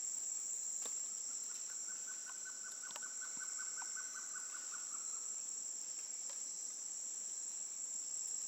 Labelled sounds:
Guianan Trogon (Trogon violaceus)
- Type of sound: song
- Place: Cabo Frio, Amazonas, Brazil
- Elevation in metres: 140
- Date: 2018-06-30 08:04